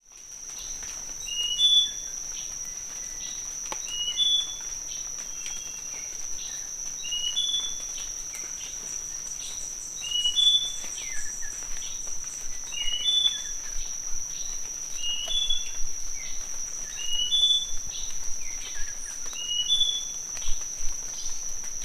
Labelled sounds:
Varied Solitaire (Myadestes coloratus)
- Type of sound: song
- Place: Cerro Pirre -- S of summit camp, Panama
- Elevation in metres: 1100
- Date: 2022-08-25 12:52